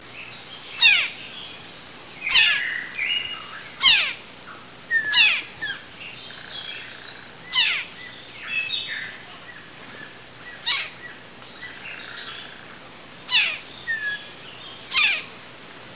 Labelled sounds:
Bronze-winged Woodpecker (Colaptes aeruginosus)
- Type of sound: call
- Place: Rancho El Cielo, Tamaulipas, Mexico
- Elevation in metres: 1000
- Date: 2000-06-04 11:00
- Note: ID certainty 100%. (Archiv. tape 103 side A track 22 seq. B)